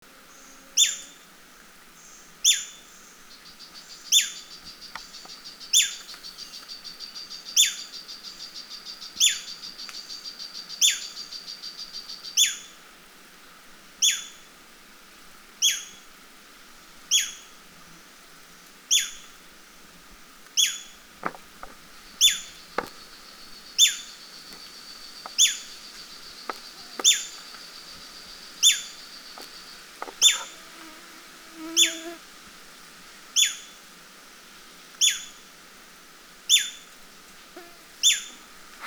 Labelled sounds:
Russet-winged Spadebill (Platyrinchus leucoryphus)
- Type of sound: call
- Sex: male
- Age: adult
- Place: São Miguel Arcanjo, São Miguel Arcanjo, State of São Paulo, Brazil
- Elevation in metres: 800
- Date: 2018-10-28 16:00
- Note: FCF 2491